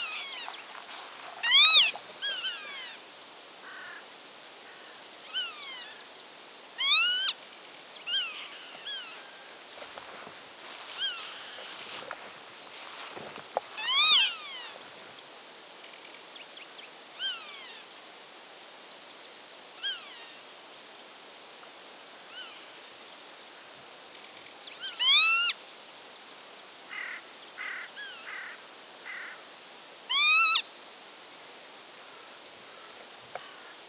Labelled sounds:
Northern Lapwing (Vanellus vanellus)
- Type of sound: alarm call